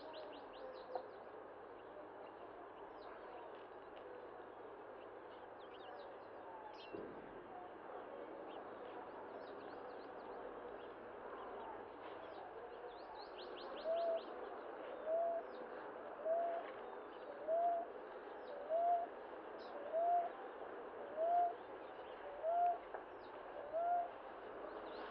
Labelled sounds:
Common Ground Dove (Columbina passerina)
- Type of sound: song